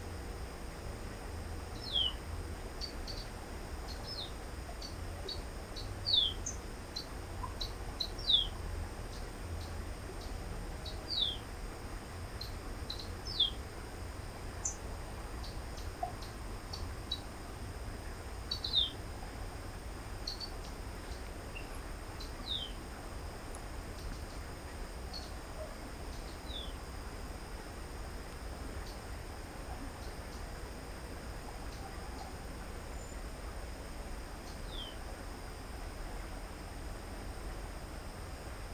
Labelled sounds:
Black-throated Antbird (Myrmophylax atrothorax)
- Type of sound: aberrant